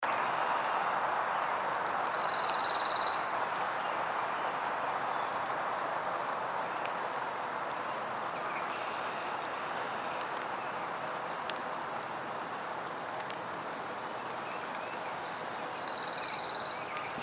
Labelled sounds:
Pine Warbler (Setophaga pinus)
- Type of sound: song
- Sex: male
- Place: Aspetuck Reservoir, Easton, Fairfield County, Connecticut, United States
- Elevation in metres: 80
- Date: 2020-04-09 08:30